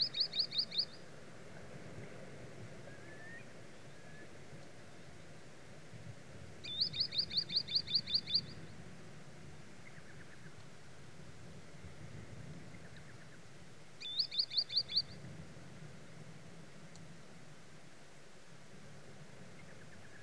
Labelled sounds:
Green Sandpiper (Tringa ochropus)
- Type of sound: nocturnal flight call